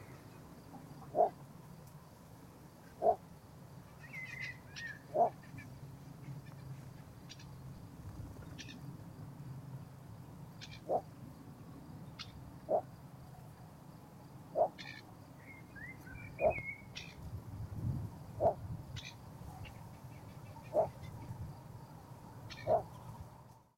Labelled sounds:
Little Bittern (Ixobrychus minutus)
- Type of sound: song
- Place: La Puye, Vienne, Poitou-Charentes, France
- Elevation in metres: 110
- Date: 2013-06-24 11:00